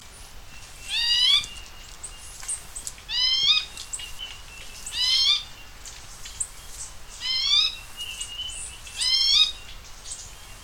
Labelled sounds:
Slaty-backed Nightingale-Thrush (Catharus fuscater)
- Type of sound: call
- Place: Santa Marta Lorenzo road, Magdalena, Colombia
- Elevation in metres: 500
- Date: 1994-01-03 05:45
- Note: ID certainty 100%. (Archiv. tape 24 side B track 2 seq. A)